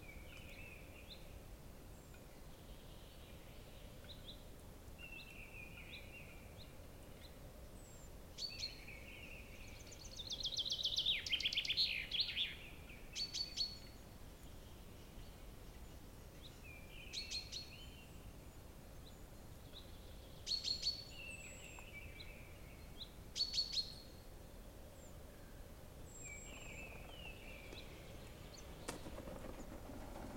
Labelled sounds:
Common Chaffinch (Fringilla coelebs)